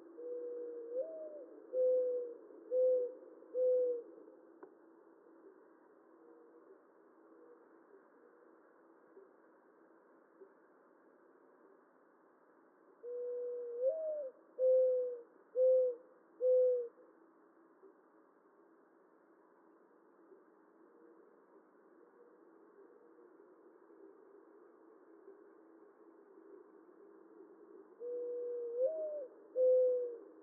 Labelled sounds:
Mourning Dove (Zenaida macroura)